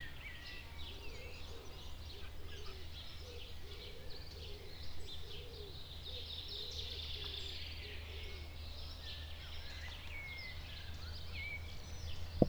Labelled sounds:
Common Wood Pigeon (Columba palumbus)
- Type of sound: song
- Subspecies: azorica
- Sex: male
- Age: adult
- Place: Mata do Estado, Portugal
- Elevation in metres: 300
- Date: 2023-05-11 16:50